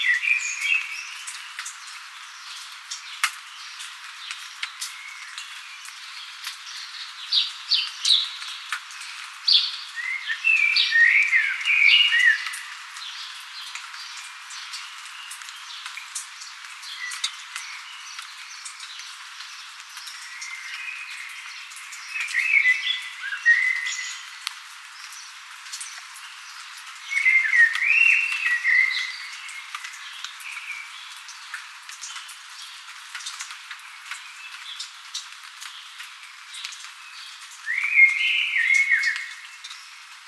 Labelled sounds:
Common Blackbird (Turdus merula)
- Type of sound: song